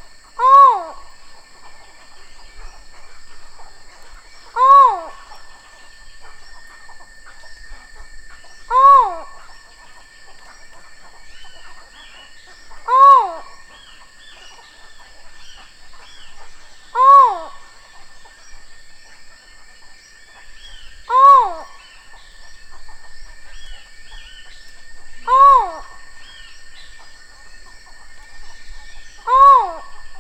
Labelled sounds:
Collared Forest Falcon (Micrastur semitorquatus)
- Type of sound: song